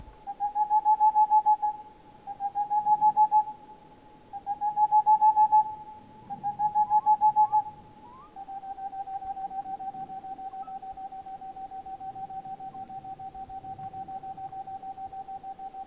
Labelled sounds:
Boreal Owl (Aegolius funereus)
- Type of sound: call, song
- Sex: female, male
- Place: Gmina Krynki (near Nowa Świdziałówka), Sokółka County, Podlaskie Voivodeship, Poland
- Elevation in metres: 160
- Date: 2015-03-27 20:30